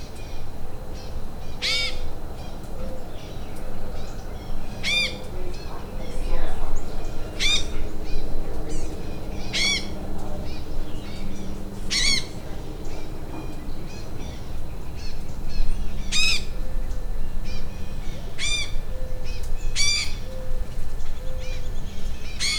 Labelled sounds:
Grey Catbird (Dumetella carolinensis)
- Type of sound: call